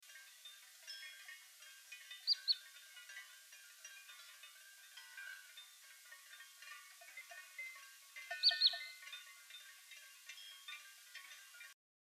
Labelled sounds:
Wood Sandpiper (Tringa glareola)
- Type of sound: nocturnal flight call
- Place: Arrondissement d'Oloron-Sainte-Marie (near Larrau), Pyrénées-Atlantiques, Nouvelle-Aquitaine, France
- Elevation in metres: 1300
- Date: 2021-08-20 22:30